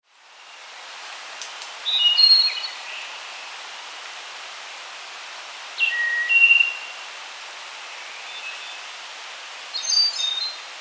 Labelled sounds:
Ruddy-capped Nightingale-Thrush (Catharus frantzii)
- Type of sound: song
- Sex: male
- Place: Cusuco National Park, Honduras
- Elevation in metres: 2000
- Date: 2016-07-13 10:00